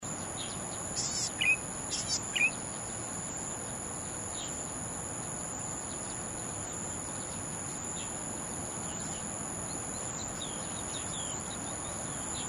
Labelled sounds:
Golden-headed Cisticola (Cisticola exilis)
- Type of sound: song
- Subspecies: volitans
- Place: Da’an District (near Taipei), Taipei City, Taiwan
- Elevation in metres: 10
- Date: 2014-06-30 07:04
- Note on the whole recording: Singing and preening alternatively